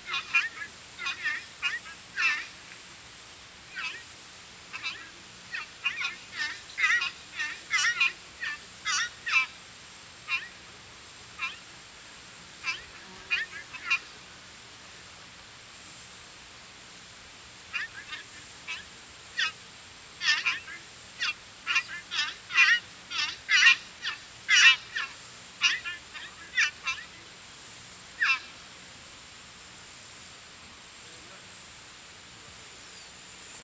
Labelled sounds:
Horned Screamer (Anhima cornuta)
- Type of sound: calls